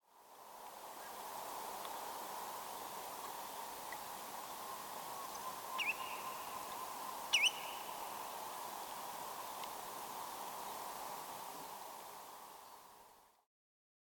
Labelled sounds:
Spotted Redshank (Tringa erythropus)
- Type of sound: call, flight call
- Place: Robertsfors Ö, Robertsfors Municipality, Västerbottens län, Sweden
- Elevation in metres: 0
- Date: 2021-07-23 22:00
- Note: Passive recording with Audiomoth 1.2 and Clippy Mic